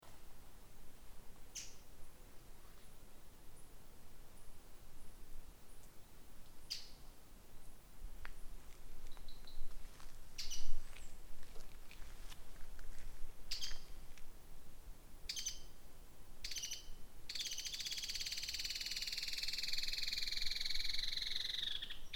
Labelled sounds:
Ash-colored Tapaculo (Myornis senilis)
- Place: PaSos C05, Colombia
- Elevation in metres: 2700
- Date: 2023-01-23 08:30